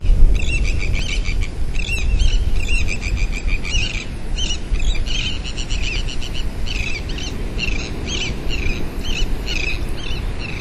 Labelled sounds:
South American Tern (Sterna hirundinacea)
- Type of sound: song
- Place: Valizas- Rocha, Uruguay
- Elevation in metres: 0
- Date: 2013-04-24 17:00